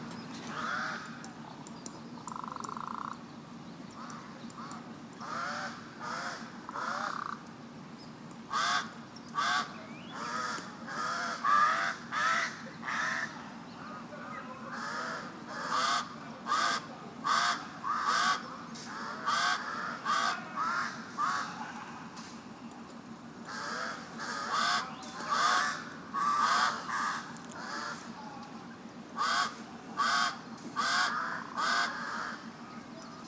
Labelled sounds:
Pied Crow (Corvus albus)
- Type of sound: call